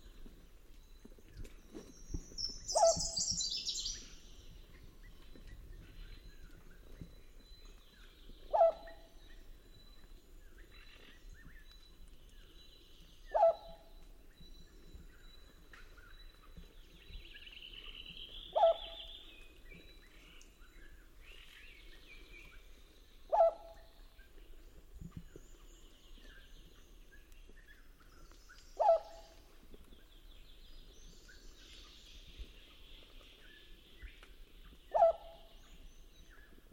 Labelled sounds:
Rufous-headed Ground Roller (Atelornis crossleyi)
- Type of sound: song